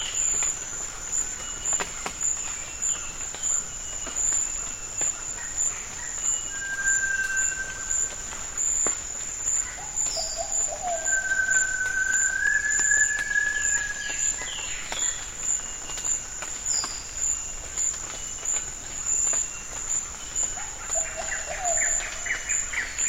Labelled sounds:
Variegated Tinamou (Crypturellus variegatus)
- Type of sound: call
- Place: Paragominas, PA, Brazil, Bacia 549
- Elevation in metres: 549
- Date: 2011-05-20 06:15